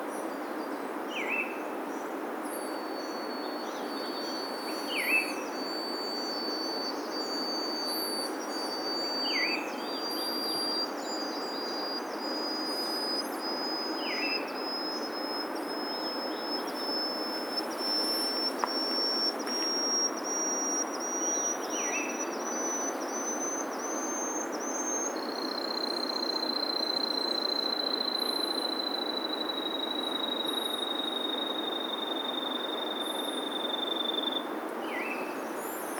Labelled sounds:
Yellow-bellied Bush Warbler (Horornis acanthizoides)
- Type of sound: song
- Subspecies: concolor
- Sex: male
- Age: adult
- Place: Taiwan, Chiayi County, Taiwan Province
- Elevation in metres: 3100
- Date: 2019-06-21 06:41
- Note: Typical song starting from 4000Hz and rising up to 7000Hz, then the trilling second part from 4750Hz descending to 3250Hz